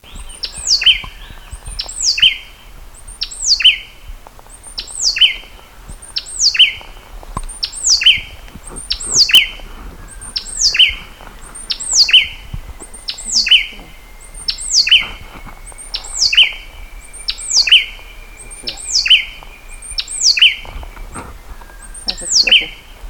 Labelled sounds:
Grey-breasted Wood Wren (Henicorhina leucophrys)
- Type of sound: song
- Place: Bellavista, Tandayapa, Ecuador
- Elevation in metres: 2200
- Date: 1998-03-01
- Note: Responding to playback of call